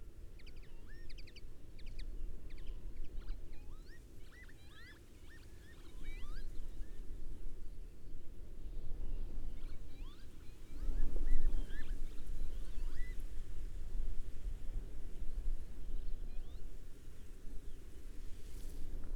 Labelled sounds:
Northern Lapwing (Vanellus vanellus)